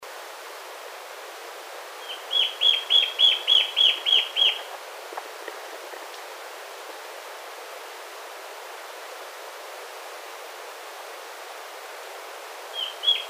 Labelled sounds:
Slender Antbird (Rhopornis ardesiacus)
- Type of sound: song
- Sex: male
- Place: Boa Nova, BA - dry forest, Brazil
- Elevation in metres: 650